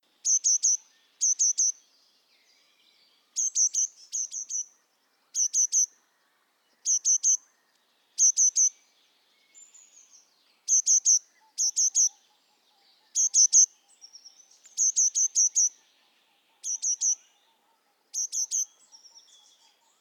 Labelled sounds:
Eurasian Blue Tit (Cyanistes caeruleus)
- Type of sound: call
- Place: Stora Holmsjön, Borlänge, Sweden
- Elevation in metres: 110
- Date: 2020-05-09 05:40
- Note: Very agitated bird moving around high up in the trees